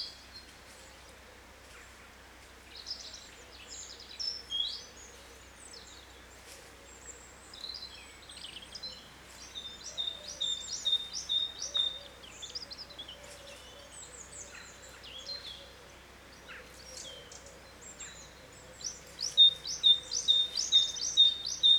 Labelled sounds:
Great Tit (Parus major)